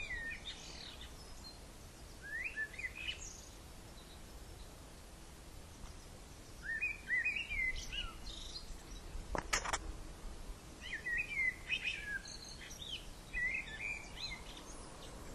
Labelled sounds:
Common Blackbird (Turdus merula)
- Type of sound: song